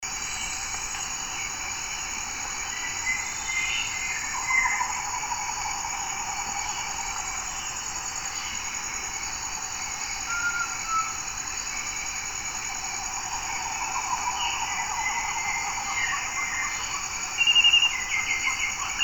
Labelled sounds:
Large-headed Flatbill (Ramphotrigon megacephalum)
- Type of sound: song
- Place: Piamonte, Cauca, Finca Maira Mojomboy, Colombia
- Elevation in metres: 300
- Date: 2022-05-07 07:00
- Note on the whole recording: Una pareja grabada al interior de bosque de Guadua (Bambú), aledaño a la Quebrada Aguascayaco